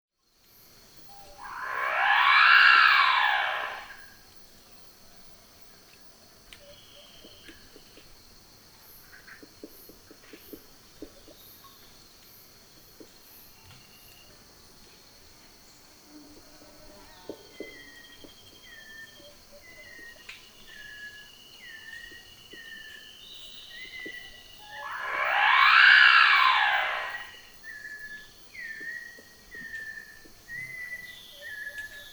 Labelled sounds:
Wattled Guan (Aburria aburri)
- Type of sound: song
- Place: Wildsumaco, 5km NW Guagua Sumaco, Napo, Ecuador
- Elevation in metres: 1450
- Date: 2011-02-14 18:05